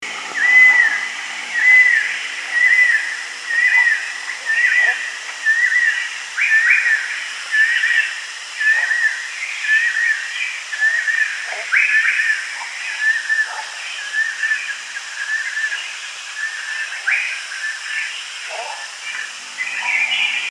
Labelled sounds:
Banded Kingfisher (Lacedo pulchella)
- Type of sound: song
- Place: Khao Yai National Park, Thailand
- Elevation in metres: 700
- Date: 2012-04-04